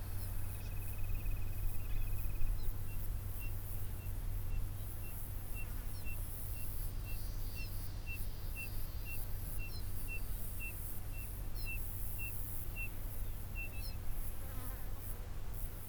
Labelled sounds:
Spotted Nothura (Nothura maculosa)
- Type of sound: song
- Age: adult
- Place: Federal, Entre Ríos, Argentina
- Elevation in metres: 60
- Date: 2020-03-15 11:30